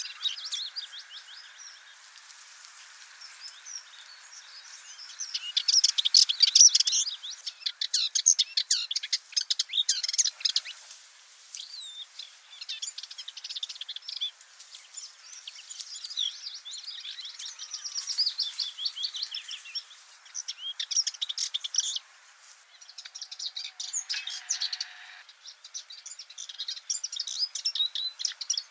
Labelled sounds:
Subalpine Warbler (Sylvia cantillans)